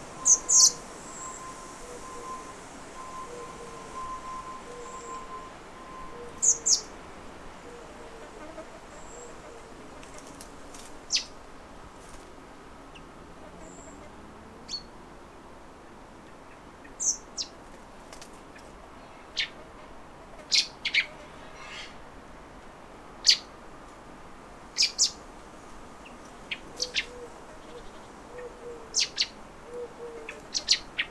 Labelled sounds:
Common Blackbird (Turdus merula)